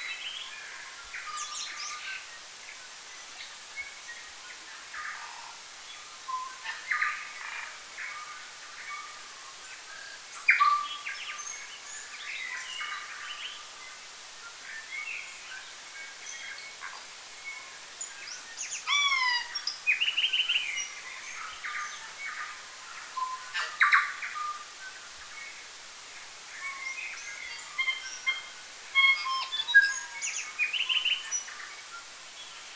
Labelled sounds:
Tui (Prosthemadera novaeseelandiae)
- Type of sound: song